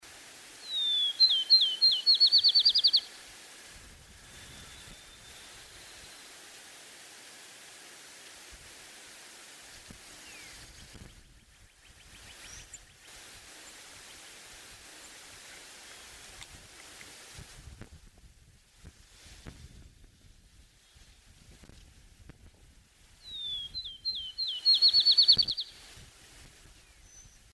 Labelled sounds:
Field Sparrow (Spizella pusilla)
- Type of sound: song
- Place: Stony Creek Metropark, Macomb County, Michigan, United States
- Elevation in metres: 240
- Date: 2016-04-19 11:00